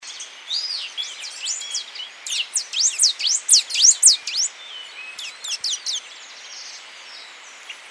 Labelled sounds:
Blue-and-yellow Tanager (Rauenia bonariensis)
- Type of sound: song
- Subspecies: schulzei
- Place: Parque Provincial Potrero de Yala, Jujuy, Argentina
- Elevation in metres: 1740
- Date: 2006-12-05 08:14